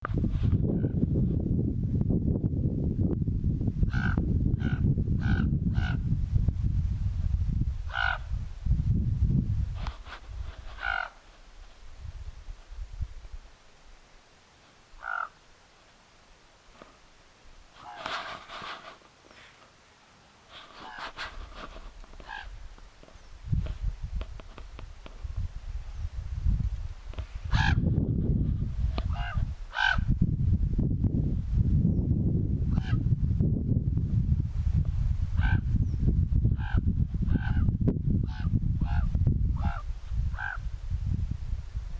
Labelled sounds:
White-necked Raven (Corvus albicollis)
- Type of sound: call
- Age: adult
- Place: Iron Crown Tower, Haenertsburg, Limpopo, South Africa
- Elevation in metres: 2000
- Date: 2020-03-08 12:30